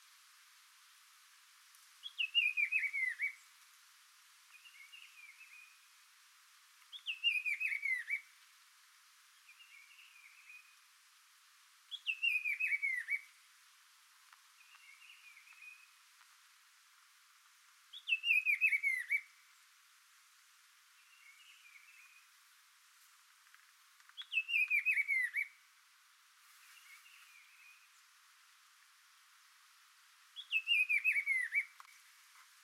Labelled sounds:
Black-billed Peppershrike (Cyclarhis nigrirostris)
- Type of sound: song